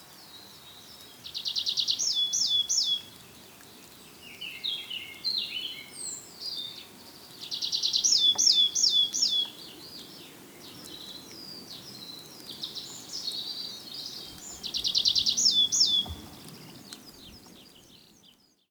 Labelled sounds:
Tree Pipit (Anthus trivialis)
- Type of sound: song